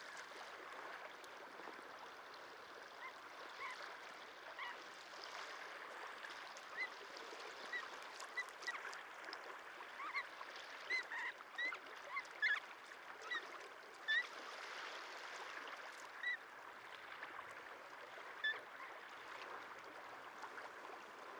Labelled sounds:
Bar-tailed Godwit (Limosa lapponica)
- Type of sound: call